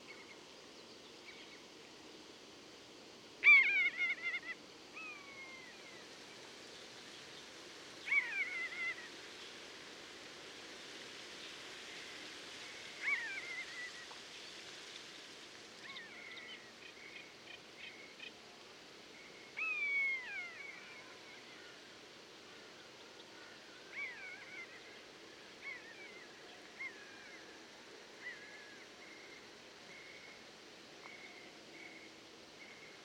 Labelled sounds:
Common Buzzard (Buteo buteo)
- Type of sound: flight call